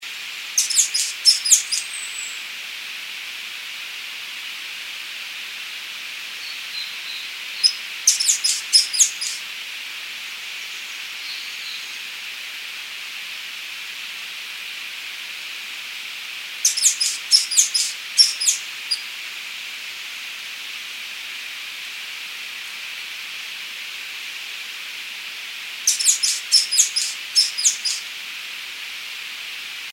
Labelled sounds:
Golden-tailed Sapphire (Chrysuronia oenone)
- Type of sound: song
- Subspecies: oenone
- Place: Parque Nacional Podocarpus, sector Rio Bombuscaro, Zamora-Chinchipe, Ecuador
- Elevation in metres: 1000
- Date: 2001-09-26 09:00
- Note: From a perched male